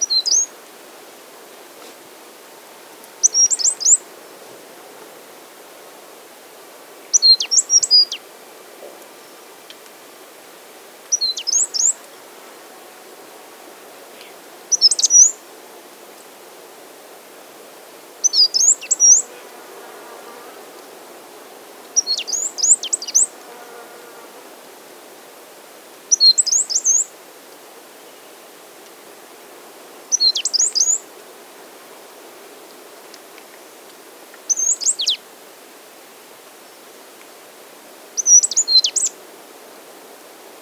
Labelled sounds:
Red-collared Myzomela (Myzomela rosenbergii)
- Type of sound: song